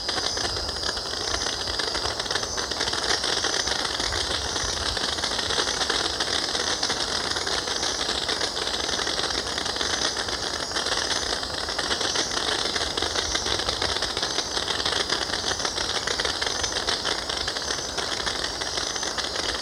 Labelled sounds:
Oilbird (Steatornis caripensis)
- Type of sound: calls